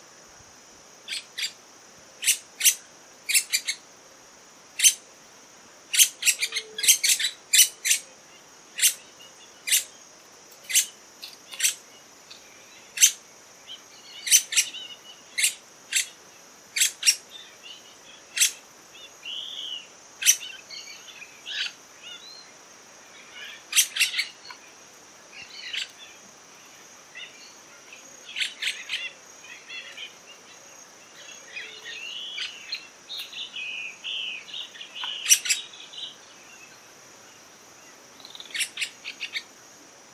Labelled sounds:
Little Woodpecker (Veniliornis passerinus)
- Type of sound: call